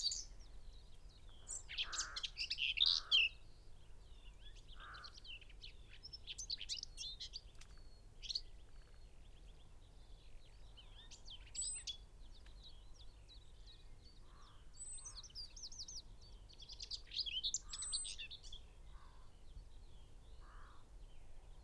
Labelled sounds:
Common Whitethroat (Curruca communis)
- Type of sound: song
- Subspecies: communis
- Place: Ryedale District (near West Lutton), North Yorkshire, England, United Kingdom
- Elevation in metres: 120
- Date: 2023-05-02 07:18